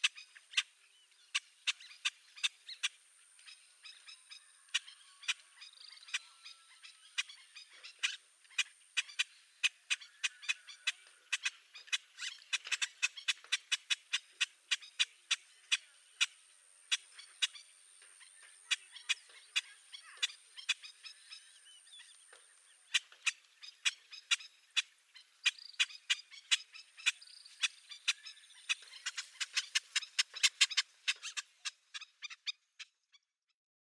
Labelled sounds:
Great-tailed Grackle (Quiscalus mexicanus)
- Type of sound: call